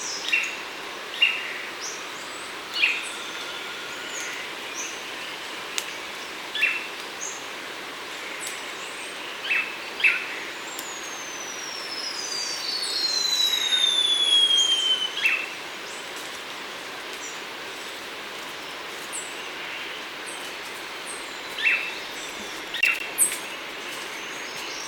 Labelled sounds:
Sharpbill (Oxyruncus cristatus)
- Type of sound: song